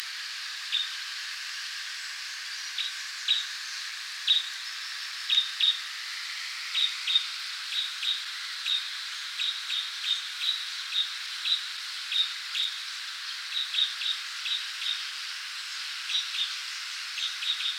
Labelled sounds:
Red Crossbill (Loxia curvirostra)
- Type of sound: call
- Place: Schleswig-Holstein (near Helgoland), Schleswig-Holstein, Germany
- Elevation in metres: 10
- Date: 2017-06-16 07:30
- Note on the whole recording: high pass filter, weibchen, in der Mitte etwas ausgeschnitten